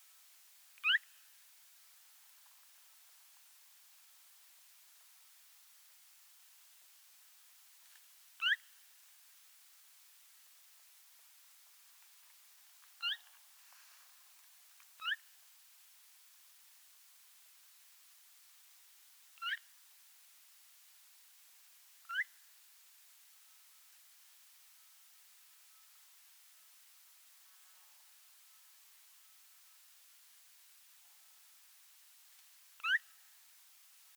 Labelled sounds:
Phainopepla (Phainopepla nitens)
- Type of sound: call